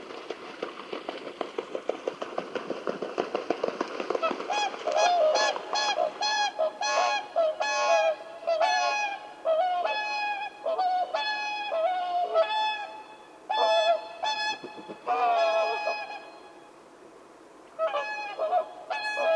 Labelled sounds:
Whooper Swan (Cygnus cygnus)